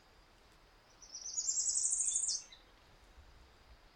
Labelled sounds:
Tropical Parula (Setophaga pitiayumi)
- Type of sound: song
- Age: adult
- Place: Ubajay, Departamento Colón, Entre Ríos, Argentina
- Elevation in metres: 20
- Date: 2021-01-31 07:30